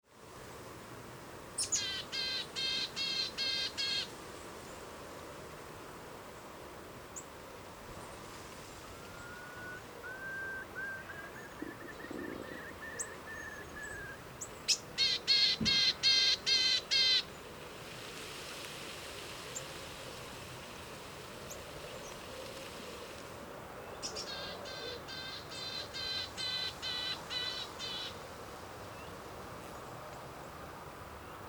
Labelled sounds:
Willow Tit (Poecile montanus)
- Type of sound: call
- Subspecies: kleinschmidti
- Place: Winscar Reservoir, South Yorkshire, England, United Kingdom
- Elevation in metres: 360
- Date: 2020-06-30 17:05
- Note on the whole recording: At least two birds in a large feeding flock of tits and Phylloscopus warblers